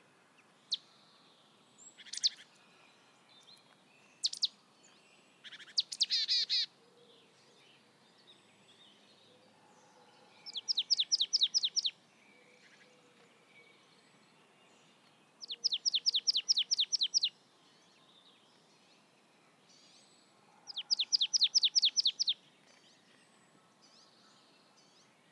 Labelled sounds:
Marsh Tit (Poecile palustris)
- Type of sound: call, song
- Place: Askö, Västerås, Sweden
- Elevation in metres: 10
- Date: 2015-04-04 07:05
- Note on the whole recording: Different calls and song from a bird moving around in a birch